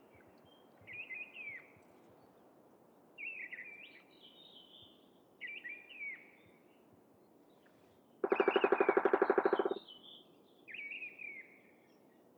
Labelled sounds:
Black Woodpecker (Dryocopus martius)
- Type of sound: drumming